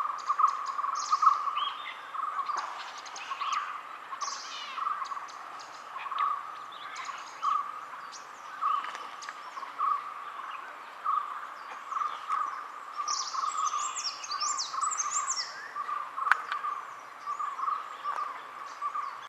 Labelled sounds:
White-cheeked Barbet (Psilopogon viridis)
- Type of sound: song